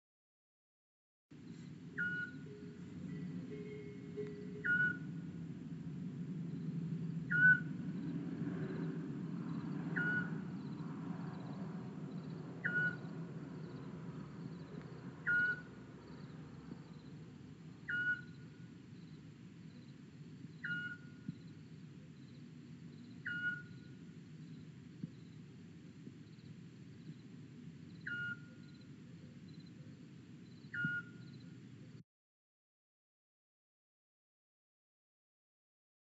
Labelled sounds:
Eurasian Scops Owl (Otus scops)
- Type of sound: song
- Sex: male
- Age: adult, uncertain
- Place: La Vera (near Torremenga), Cáceres, Extremadura, Spain
- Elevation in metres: 500
- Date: 2022-04-13 00:30